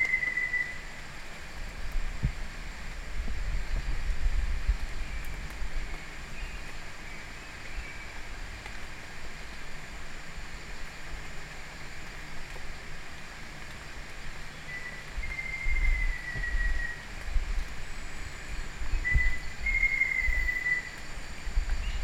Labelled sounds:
Black-faced Antthrush (Formicarius analis)
- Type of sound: song